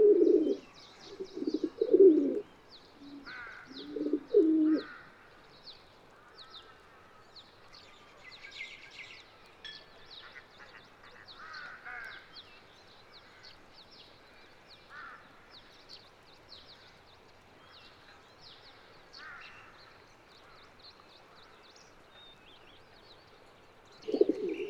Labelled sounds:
Rock Dove (Columba livia)
- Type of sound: song